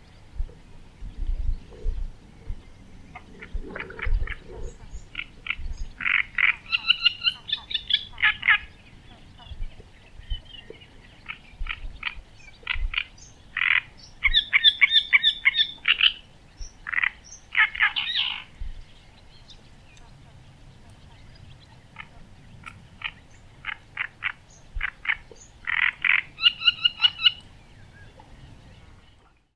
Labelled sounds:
Great Reed Warbler (Acrocephalus arundinaceus)
- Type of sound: song